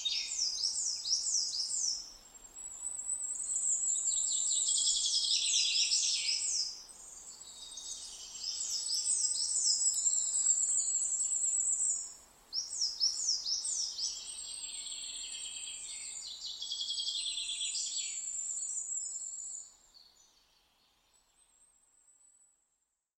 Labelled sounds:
Coal Tit (Periparus ater)
- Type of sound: song